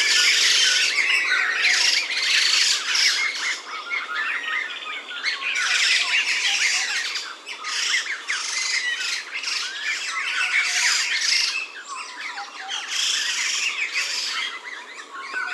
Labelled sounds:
White-cheeked Laughingthrush (Pterorhinus vassali)
- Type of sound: call